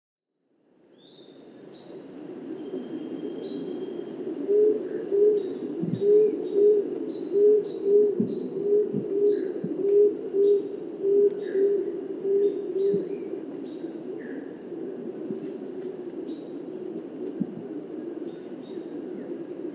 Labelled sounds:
Black-spotted Barbet (Capito niger)
- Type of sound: song
- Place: Colakreek, Para, Suriname
- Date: 2014-03-21 17:00